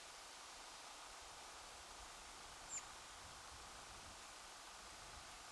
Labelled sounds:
Redwing (Turdus iliacus)
- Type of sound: aberrant, flight call, nocturnal flight call
- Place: Tjele, Viborg Municipality, Central Denmark Region, Denmark
- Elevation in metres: 10
- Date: 2021-11-14 23:30